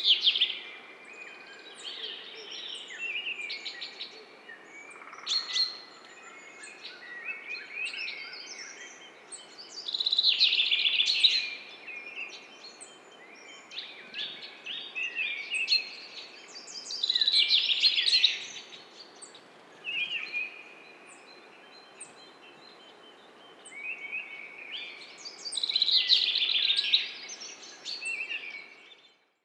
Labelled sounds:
Common Chaffinch (Fringilla coelebs)